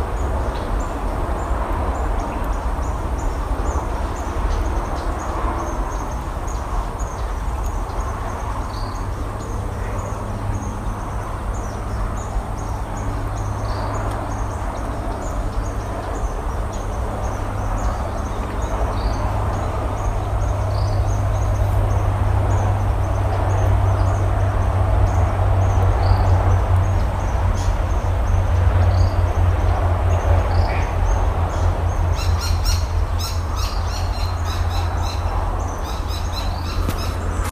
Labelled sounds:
Tropical Kingbird (Tyrannus melancholicus)